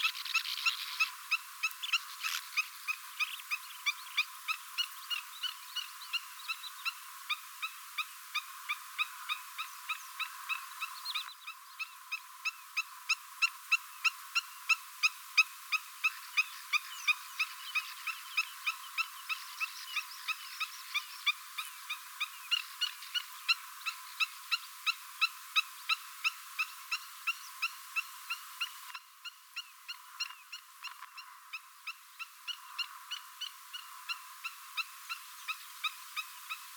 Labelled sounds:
Black-winged Stilt (Himantopus himantopus)
- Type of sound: alarm call